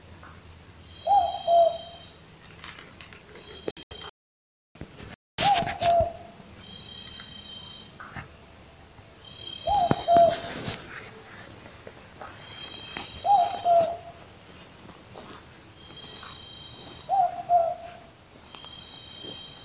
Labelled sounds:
Australian Boobook (Ninox boobook)